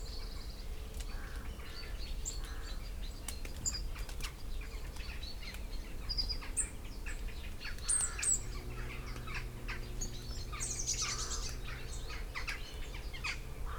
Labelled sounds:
Western Jackdaw (Coloeus monedula)
- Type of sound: call, flight call
- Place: Ryedale District (near West Lutton), North Yorkshire, England, United Kingdom
- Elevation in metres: 100
- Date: 2018-11-18 07:47
- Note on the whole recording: Jackdaw call ... not filtered ... lavaliers clipped to branch ... background noise ... taken from longer recording